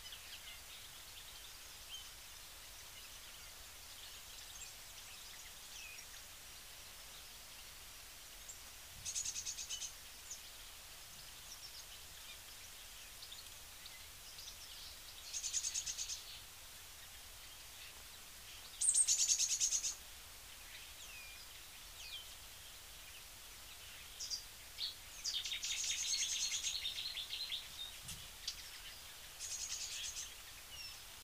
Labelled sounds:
Eurasian Blue Tit (Cyanistes caeruleus)